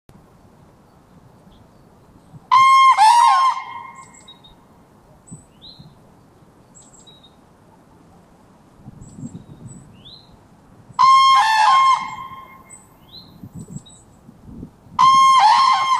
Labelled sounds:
Common Crane (Grus grus)
- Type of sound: call
- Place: Dahme-Spreewald (near Heidesee), Brandenburg, Germany
- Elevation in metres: 40
- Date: 2016-02-21 08:45